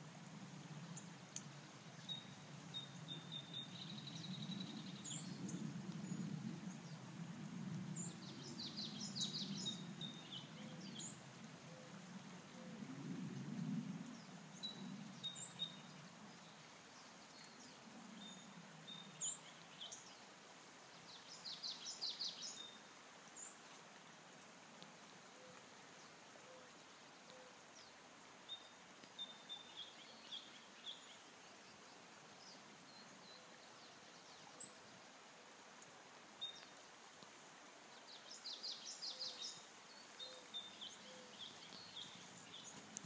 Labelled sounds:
Abert's Towhee (Melozone aberti)
- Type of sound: song